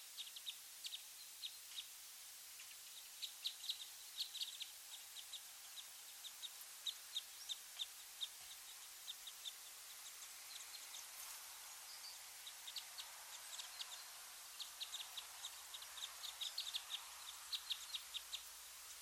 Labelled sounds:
Red Crossbill (Loxia curvirostra)